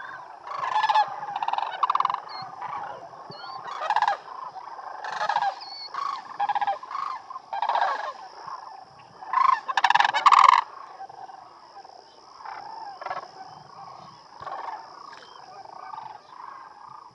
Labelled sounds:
Sandhill Crane (Antigone canadensis)
- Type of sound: call